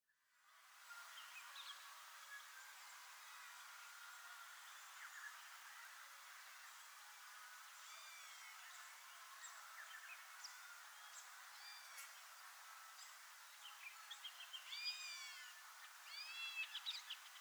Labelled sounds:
Black Bulbul (Hypsipetes leucocephalus)
- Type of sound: call
- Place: Heilongtan Park, Lijiang, Yunnan, China
- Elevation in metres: 2400
- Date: 2021-07-10 11:30